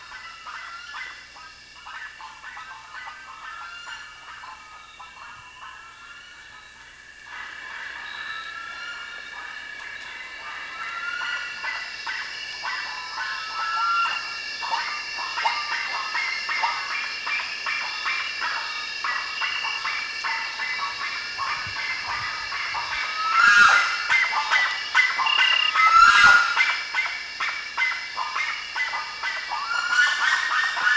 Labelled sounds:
Cauca Guan (Penelope perspicax)
- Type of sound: alarm call